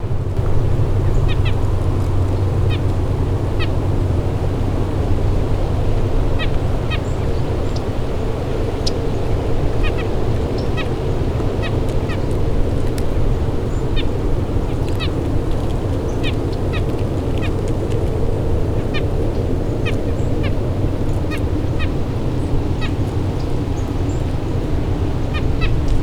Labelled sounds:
White-breasted Nuthatch (Sitta carolinensis)
- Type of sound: call
- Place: Red Arrow Park (near Marinette), Marinette County, Wisconsin, United States
- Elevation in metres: 180
- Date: 2021-10-22 12:00
- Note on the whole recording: The only modification made of the recording was trimming edges and amplifying calls, which are the quiet Eep calls made by birds in close contact. Two White-breasted Nuthatches were foraging in close proximity in a large willow tree at various heights